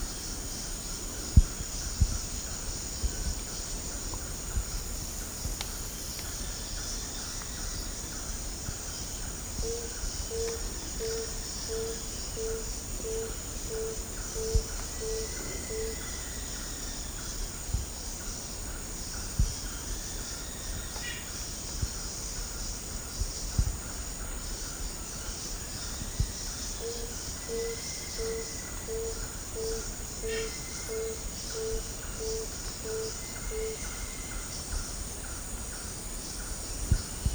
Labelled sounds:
Five-colored Barbet (Capito quinticolor)
- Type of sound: song